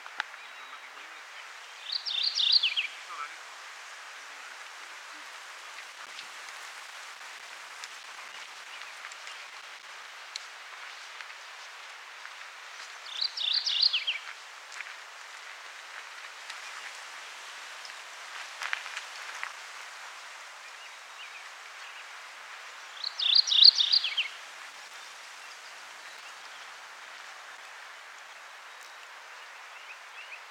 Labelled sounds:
Mourning Warbler (Geothlypis philadelphia)
- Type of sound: song
- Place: Parc national de l'Île-Bonaventure-et-du-Rocher-Percé, Percé, Québec, Canada
- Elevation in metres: 100
- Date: 2023-06-22 12:00